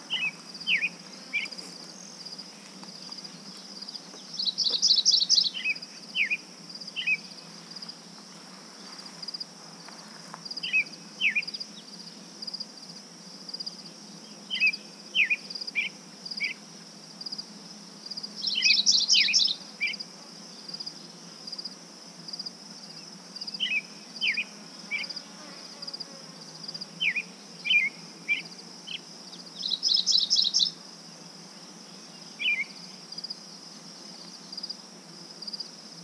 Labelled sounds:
MacGillivray's Warbler (Geothlypis tolmiei)
- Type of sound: song